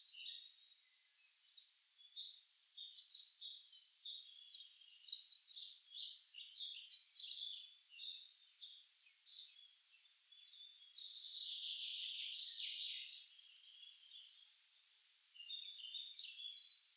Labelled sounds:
Common Firecrest (Regulus ignicapilla)
- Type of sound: song